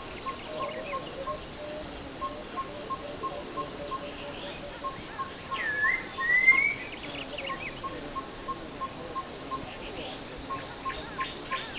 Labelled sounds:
Tanzanian Illadopsis (Illadopsis distans)
- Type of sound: song